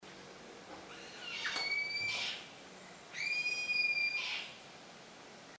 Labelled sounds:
Yellow-headed Caracara (Milvago chimachima)
- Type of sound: call, song
- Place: Medellín, Medellín, Antioquia, Colombia
- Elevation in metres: 1632
- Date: 2016-12-11 06:00
- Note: This bird nests in the roof of a building, every morning around 5:45 am it does this sound, it becomes more noisy late in the afternoon. Unedited version with noise